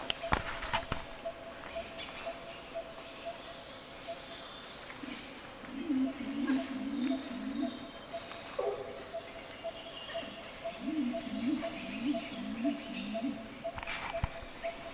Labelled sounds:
Pink-bellied Imperial Pigeon (Ducula poliocephala)
- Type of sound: call
- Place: Sibilaw Research Station Panay, Philippines
- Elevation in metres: 700
- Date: 2017-03-21 07:30